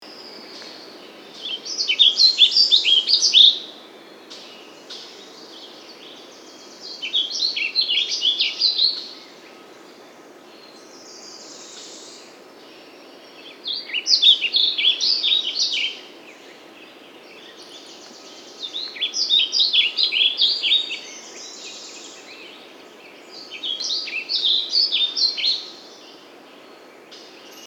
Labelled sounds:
Warbling Vireo (Vireo gilvus)
- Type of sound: song
- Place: Olympia, Thurston County, Washington, United States
- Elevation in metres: 40
- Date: 2014-05-11 10:00